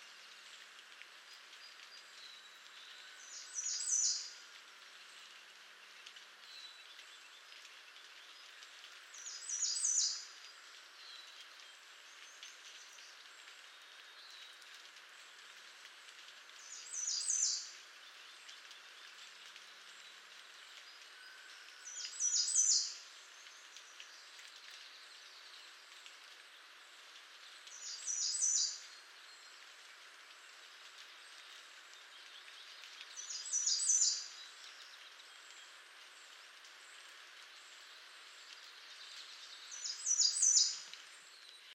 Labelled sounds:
American Redstart (Setophaga ruticilla)
- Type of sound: song